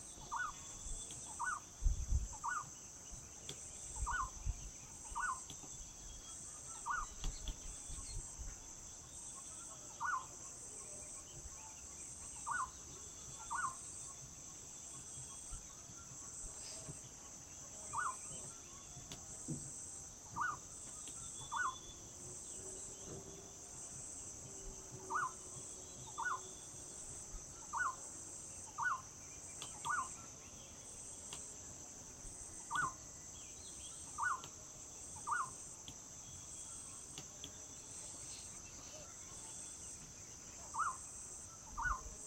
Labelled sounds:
Golden-throated Barbet (Psilopogon franklinii)
- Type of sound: call